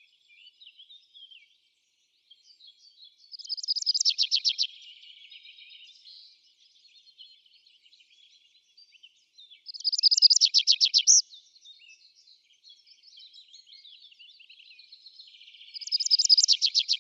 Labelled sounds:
Tree Pipit (Anthus trivialis)
- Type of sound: song